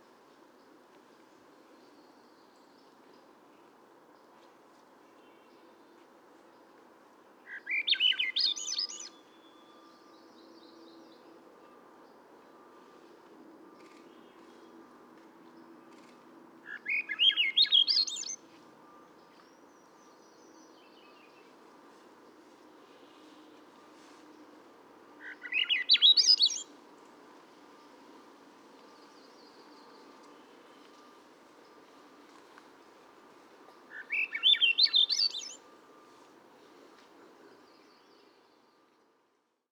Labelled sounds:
Swainson's Thrush (Catharus ustulatus)
- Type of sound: song